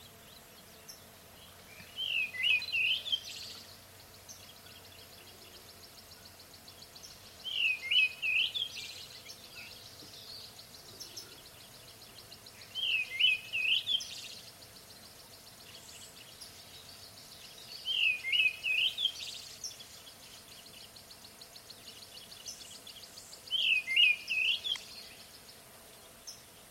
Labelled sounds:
Kurrichane Thrush (Turdus libonyana)
- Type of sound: song
- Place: Rustenburg, Bojanala, North West, South Africa
- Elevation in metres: 1100
- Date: 2014-12-27 10:00
- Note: Bird calling from a branch of a small tree in summer